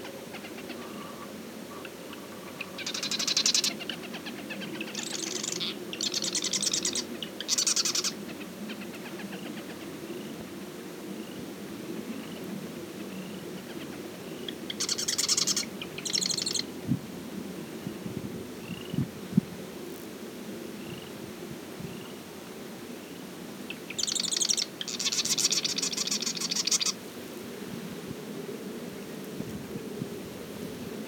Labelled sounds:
Marsh Wren (Cistothorus palustris)
- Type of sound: song